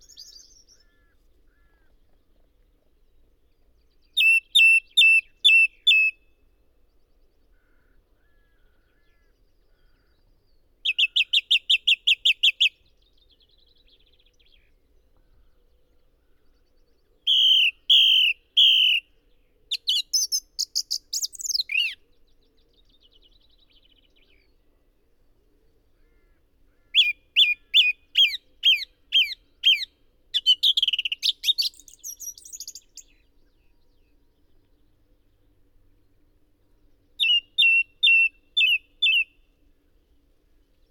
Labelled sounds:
Song Thrush (Turdus philomelos)
- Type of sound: song